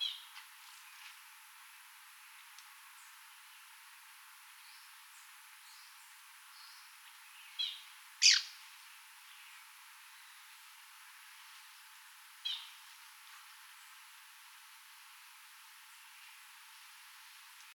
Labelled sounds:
Kinglet Manakin (Machaeropterus regulus)
- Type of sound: call